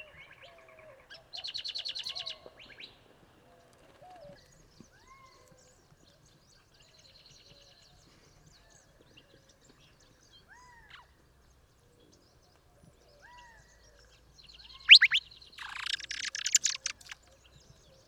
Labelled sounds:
Curve-billed Thrasher (Toxostoma curvirostre)